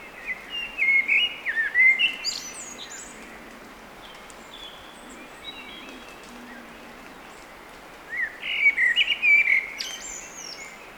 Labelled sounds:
Common Blackbird (Turdus merula)
- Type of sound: song